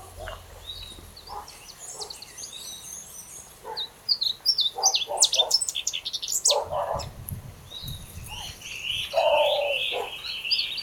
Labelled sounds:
Chestnut-throated Seedeater (Sporophila telasco)
- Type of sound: song